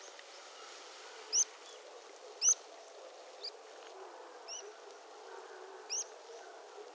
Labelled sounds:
Water Pipit (Anthus spinoletta)
- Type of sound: flight call
- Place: Arrondissement du Blanc (near Mézières-en-Brenne), Indre, Centre-Val de Loire, France
- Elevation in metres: 110
- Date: 2023-11-26 10:51